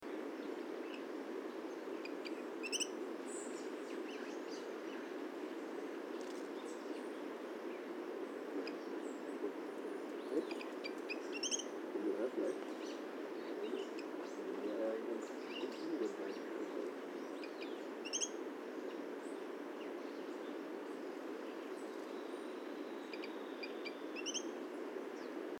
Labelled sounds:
Eared Pygmy Tyrant (Myiornis auricularis)
- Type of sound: call?
- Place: trail between Hotel Donati and Hotel Simon, Itatiaia NP, RJ, Brazil
- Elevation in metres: 1000
- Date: 2010-08-30 10:20
- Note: Lovely bird, whirring wings